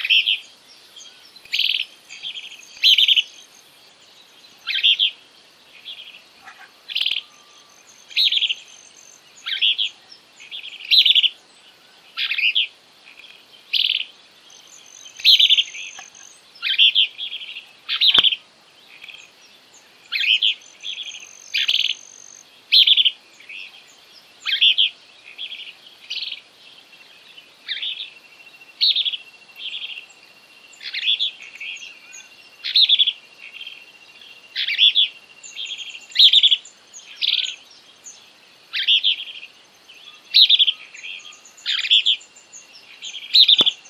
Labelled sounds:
Plain-crested Elaenia (Elaenia cristata)
- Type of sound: song